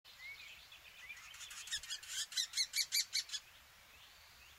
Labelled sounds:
Lesser Spotted Woodpecker (Dryobates minor)
- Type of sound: call
- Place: arroyo bejarano, córdoba, andalucía, Spain
- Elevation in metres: 420
- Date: 2018-04-10